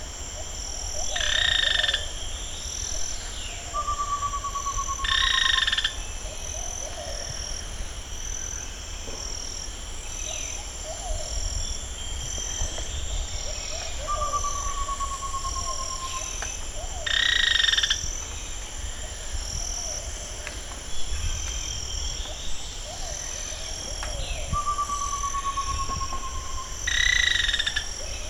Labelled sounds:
White-eyed Tody-Tyrant (Hemitriccus zosterops)
- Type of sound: song
- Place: Silves, Amazonas, Brazil
- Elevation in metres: 40
- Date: 2017-02-24 08:00